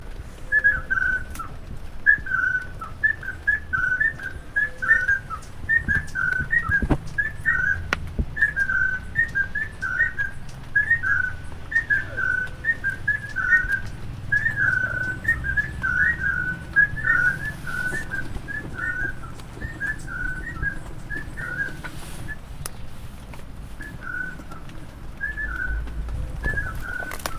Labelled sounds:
Chestnut-headed Crake (Rufirallus castaneiceps)
- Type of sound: song
- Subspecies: coccineipes
- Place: RN Maycu, Zurmi, Nangaritza, Zamora Chinchipe, Ecuador
- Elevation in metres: 1100
- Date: 2020-02-01 07:49